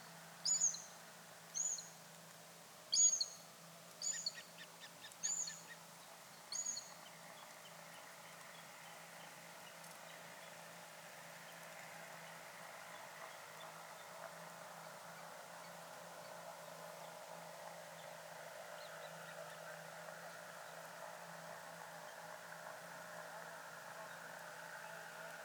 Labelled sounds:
Western Marsh Harrier (Circus aeruginosus)